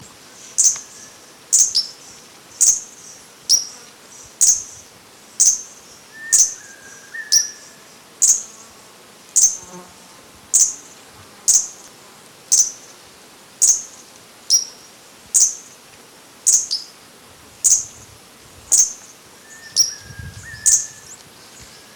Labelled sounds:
Lesser Violetear (Colibri cyanotus)
- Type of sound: song
- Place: Dinira National Park, Lara, Venezuela
- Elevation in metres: 2400
- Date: 2000-07-24 13:00
- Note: ID certainty 90%. (Archiv. tape 112 side A track 12 seq. A)